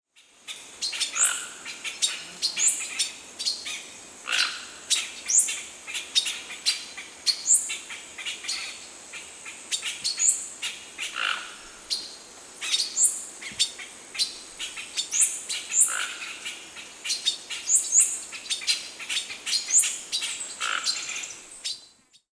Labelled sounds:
Toco Toucan (Ramphastos toco)
- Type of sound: song
- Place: Matoury, La Levée, French Guiana
- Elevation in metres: 10
- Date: 2024-01-13 17:00